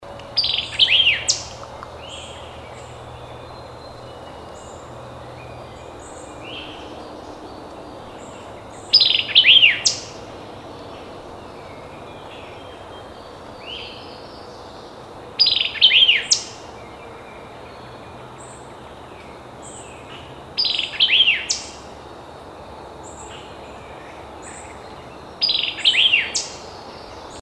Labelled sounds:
White-eyed Vireo (Vireo griseus)
- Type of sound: song
- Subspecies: griseus
- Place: Cove Lake State Park, Caryville, Tenessee, United States
- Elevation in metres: 400
- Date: 2012-05-16